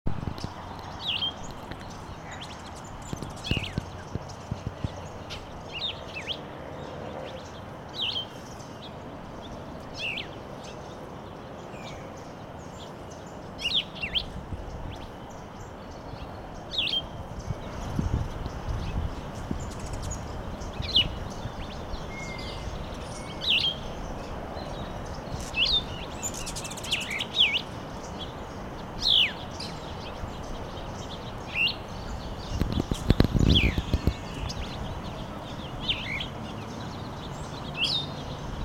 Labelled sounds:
Cassin's Vireo (Vireo cassinii)
- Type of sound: song
- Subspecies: cassinii
- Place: Zapopan, Zapopan, Jalisco, Mexico
- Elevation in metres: 1700
- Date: 2015-10-24 10:30